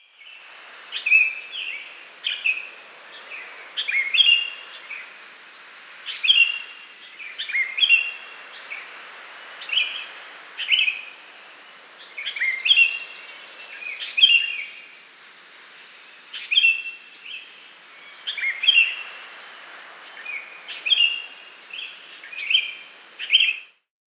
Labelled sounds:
Sooty-headed Bulbul (Pycnonotus aurigaster)
- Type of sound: song
- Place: Sulawesi: Tangkoko lowlands, Indonesia
- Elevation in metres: 30
- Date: 2018-05-03 08:30